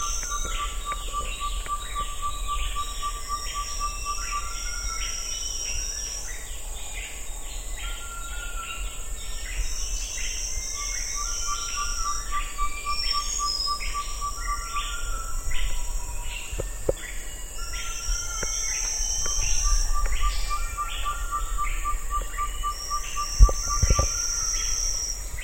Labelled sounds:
Black-throated Babbler (Stachyris nigricollis)
- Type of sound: song
- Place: Planted Forests Zone, Wildlife Buffer, Sarawak, Malaysia
- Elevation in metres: 55
- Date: 2011-03-20 06:12